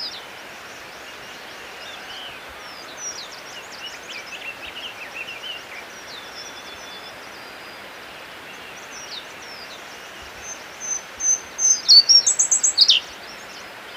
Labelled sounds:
Indian Blue Robin (Larvivora brunnea)
- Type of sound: song